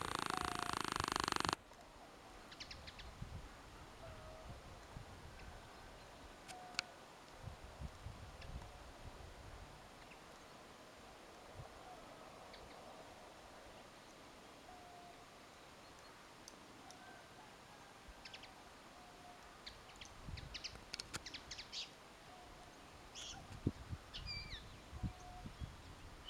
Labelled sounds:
Common Linnet (Linaria cannabina)
- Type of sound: song